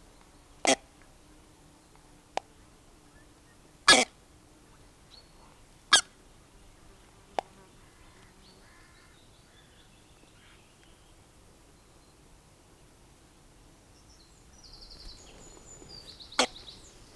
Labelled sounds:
Grey Heron (Ardea cinerea)
- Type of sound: call